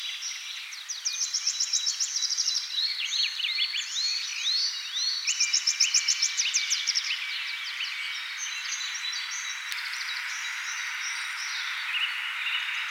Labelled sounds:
Tree Pipit (Anthus trivialis)
- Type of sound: song
- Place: Hochtaunuskreis (near Königstein im Taunus), Darmstadt, Hessen, Germany
- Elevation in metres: 550
- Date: 2016-05-22 08:00